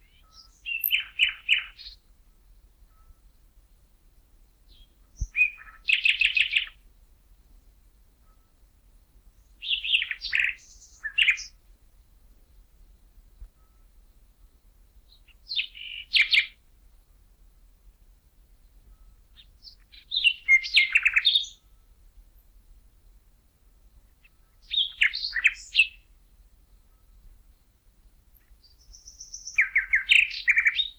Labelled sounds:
Common Nightingale (Luscinia megarhynchos)
- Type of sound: song